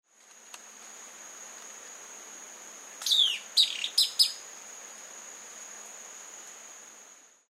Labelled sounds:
Golden-headed Manakin (Ceratopipra erythrocephala)
- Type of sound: song
- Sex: male
- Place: Manakin Paradise, Marsella, Risaralda, Colombia
- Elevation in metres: 1100
- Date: 2020-02-02 11:00